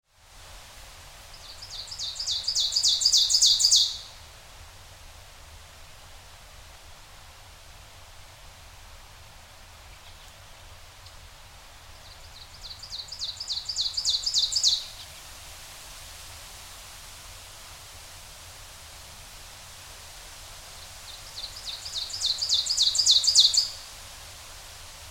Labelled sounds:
Ovenbird (Seiurus aurocapilla)
- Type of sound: song
- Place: Cambridge, Hamilton Division, Ontario, Canada
- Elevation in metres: 280
- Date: 2019-07-13 09:40
- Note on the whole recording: Low in the foliage. Background noise is rustling leaves (quite windy)